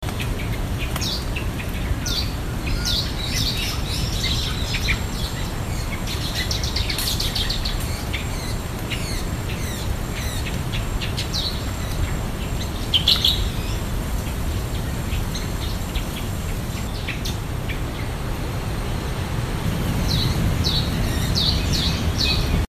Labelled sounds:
Chabert Vanga (Leptopterus chabert)
- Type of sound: call
- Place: Antsiranana Rural, Antsiranana Province, Madagascar
- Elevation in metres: 40
- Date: 2020-09-26 08:00